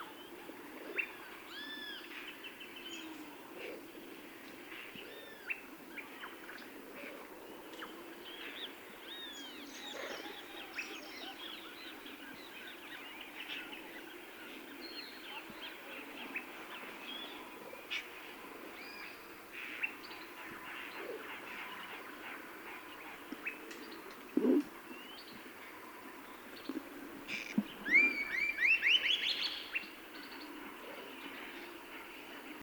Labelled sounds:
Red-billed Scythebill (Campylorhamphus trochilirostris)
- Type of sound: song